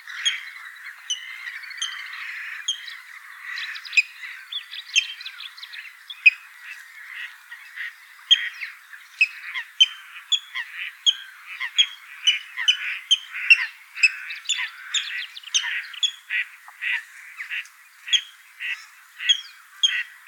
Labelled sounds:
Water Rail (Rallus aquaticus)